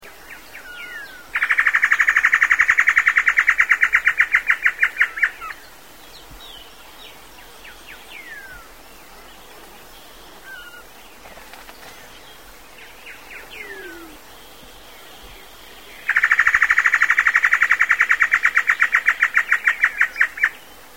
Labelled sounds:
Great Antshrike (Taraba major)
- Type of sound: alarm call
- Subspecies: major
- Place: Ibasiriri, Izozog, Santa Cruz, Bolivia
- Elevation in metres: 400
- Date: 1995-02-19 9:30
- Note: Certainty: 99%. Humid, green, irrigated fields near the river. Much surrounding shrubbery